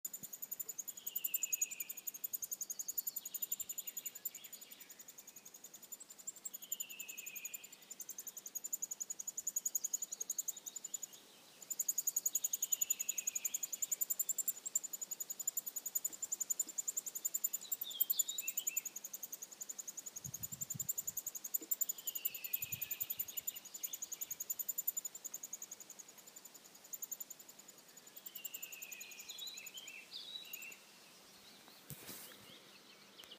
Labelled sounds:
Eurasian Wryneck (Jynx torquilla)
- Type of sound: begging call
- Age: juvenile
- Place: Junkarbo, Hedemora, Dalarna County, Sweden
- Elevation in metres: 190
- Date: 2012-07-01 20:24
- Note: Begging calls from a nest box. The four chicks was almost fledged. Recorded with an iPhone